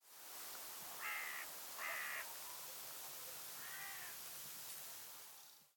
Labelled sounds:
Carrion Crow (Corvus corone)
- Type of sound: call
- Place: Alvega e Concavada (near Concavada), Abrantes, Santarém, Portugal
- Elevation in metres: 60
- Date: 2021-01-16 17:00